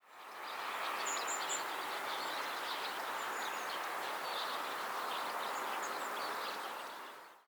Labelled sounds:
Common Firecrest (Regulus ignicapilla)
- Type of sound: call
- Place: Gemeinde Koblach (near Koblach), Feldkirch District, Vorarlberg, Austria
- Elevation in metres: 420
- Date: 2022-08-21 06:30